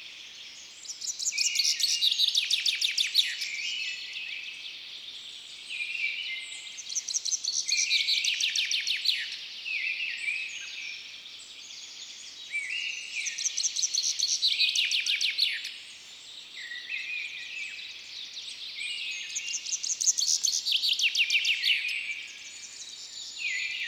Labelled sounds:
Common Chaffinch (Fringilla coelebs)
- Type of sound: song